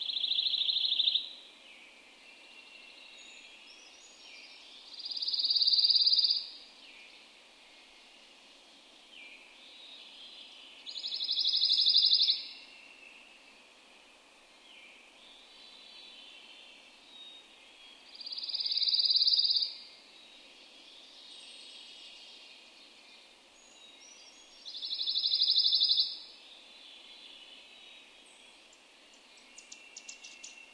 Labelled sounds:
Pine Warbler (Setophaga pinus)
- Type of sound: song